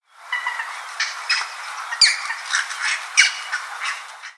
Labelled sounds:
Striated Heron (Butorides striata)
- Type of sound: flight call
- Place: Port Alfred, Eastern Cape, South Africa
- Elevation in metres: 0
- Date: 2016-06-17 17:00